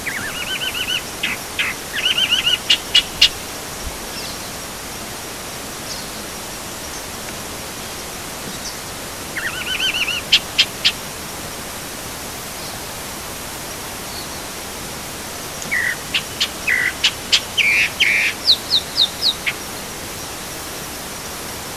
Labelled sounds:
Chalk-browed Mockingbird (Mimus saturninus)
- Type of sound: call
- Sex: male
- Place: Maldonado, Uruguay
- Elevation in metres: 10
- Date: 2013-04-18 11:00